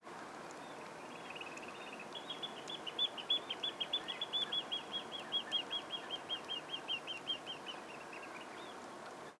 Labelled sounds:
Eurasian Oystercatcher (Haematopus ostralegus)
- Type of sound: song
- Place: Nordfriesland (near Sylt), Schleswig-Holstein, Germany
- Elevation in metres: 0
- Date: 2021-10-11 10:00